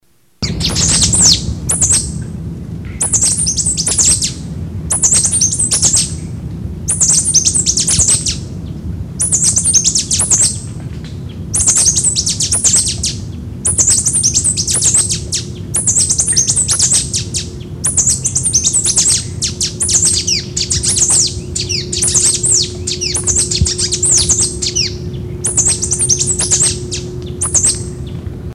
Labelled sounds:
Bicolored Conebill (Conirostrum bicolor)
- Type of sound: song
- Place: Rio Quilombo, Santos, São Paulo, Brazil
- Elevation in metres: 0
- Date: 2005-04-19 09:00